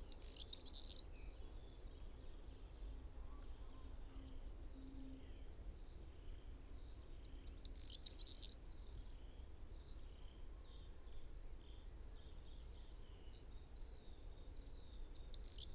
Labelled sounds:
Corn Bunting (Emberiza calandra)
- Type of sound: song